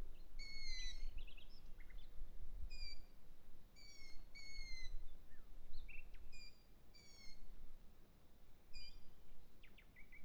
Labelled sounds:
Long-eared Owl (Asio otus)